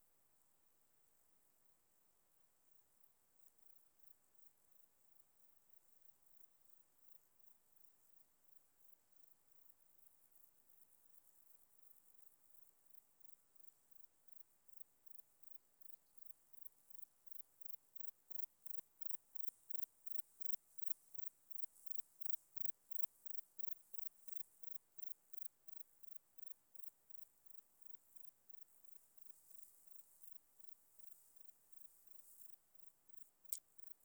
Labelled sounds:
Grey Bush-Cricket (Platycleis albopunctata)
- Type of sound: calling song
- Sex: male
- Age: adult
- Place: (Aragon - Huesca); Sierra de Guarra, Pedruel, Carapuca Cuello, footpath Pedruel – Cabezo de Guarra; 29VII2021 loc3, Spain
- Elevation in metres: 1345
- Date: 2021-07-25 16:13